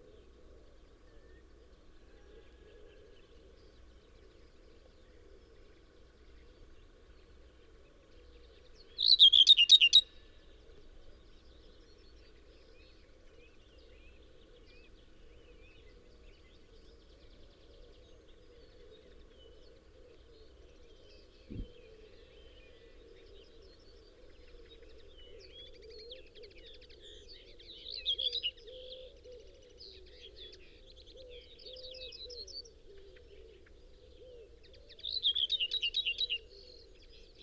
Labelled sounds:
Common Whitethroat (Curruca communis)